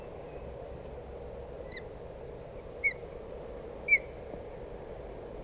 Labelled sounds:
Western Osprey (Pandion haliaetus)
- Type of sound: call
- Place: Topolobampo, Ahome, Sinaloa, Mexico
- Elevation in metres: 40
- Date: 2020-03-10 08:00
- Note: microfono parabólico MA1Len 13 en Tascam DR-40x